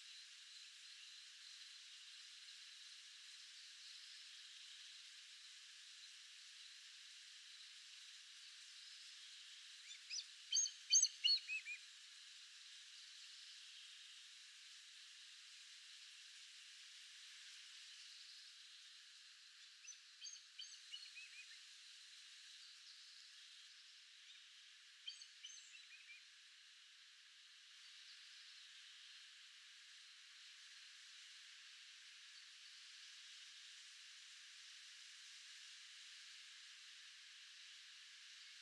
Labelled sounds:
Common Black Hawk (Buteogallus anthracinus)
- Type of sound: call